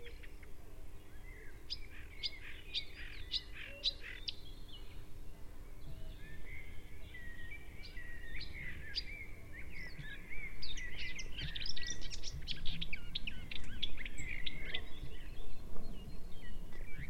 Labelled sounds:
Marsh Warbler (Acrocephalus palustris)
- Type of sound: song